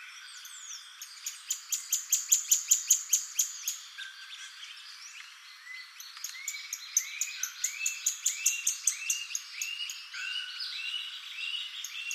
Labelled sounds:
Ochre-breasted Foliage-gleaner (Anabacerthia lichtensteini)
- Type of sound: song